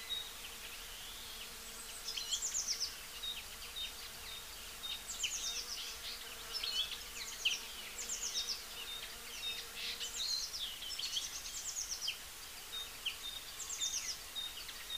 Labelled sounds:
Common Linnet (Linaria cannabina)